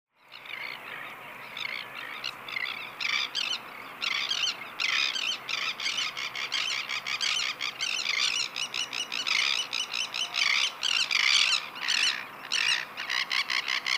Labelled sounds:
Elegant Tern (Thalasseus elegans)
- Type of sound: flight call
- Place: J Street Marina, Chula Vista, San Diego Co, California, United States
- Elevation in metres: 0
- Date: 2019-07-08 06:06
- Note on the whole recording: pair doing tandem display flight